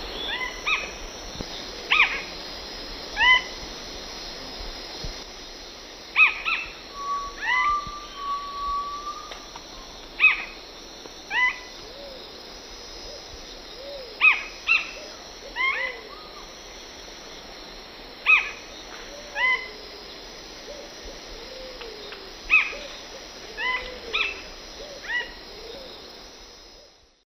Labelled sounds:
Plain-crowned Spinetail (Synallaxis gujanensis)
- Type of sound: songs